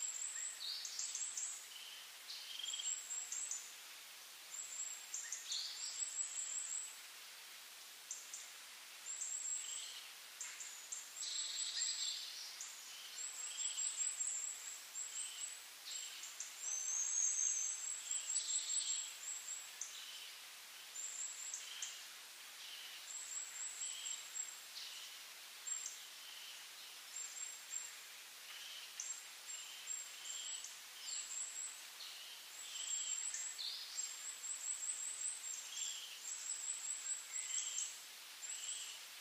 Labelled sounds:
Common Firecrest (Regulus ignicapilla)